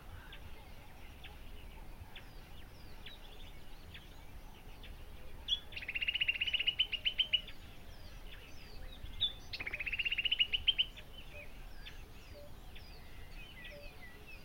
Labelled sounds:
Banded Parisoma (Curruca boehmi)
- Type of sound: song